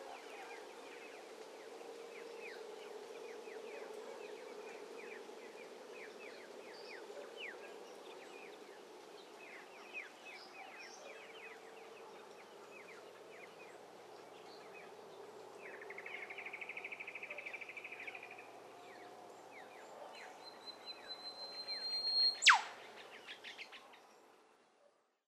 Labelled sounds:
Eastern Whipbird (Psophodes olivaceus)
- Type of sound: song